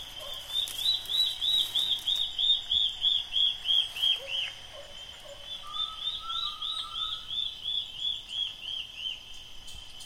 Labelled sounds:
Black-faced Antbird (Myrmoborus myotherinus)
- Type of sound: song
- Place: Urucu-Manaus pipeline, Amazonas, Brazil
- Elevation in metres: 30
- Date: 2017-09-09 09:00